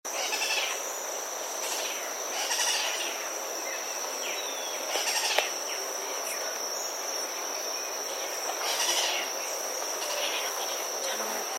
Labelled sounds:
Squirrel Cuckoo (Piaya cayana)
- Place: Planadas, Tolima, Colombia
- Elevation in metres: 1800
- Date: 2021-10-09 15:00